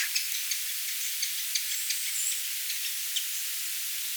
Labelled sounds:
Strickland's Woodpecker (Leuconotopicus stricklandi)
- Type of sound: call
- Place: Parque las maravillas, Ciudad de México, Mexico
- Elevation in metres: 3000
- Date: 2020-07-25 07:30